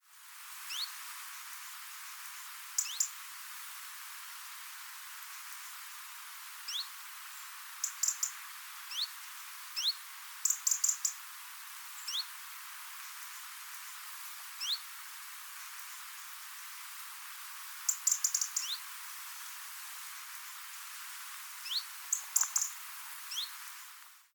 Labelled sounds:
Common Chiffchaff (Phylloscopus collybita)
- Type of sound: call
- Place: Ventotene, Provincia di Latina, Lazio, Italy
- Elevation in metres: 40
- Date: 2021-10-30 07:36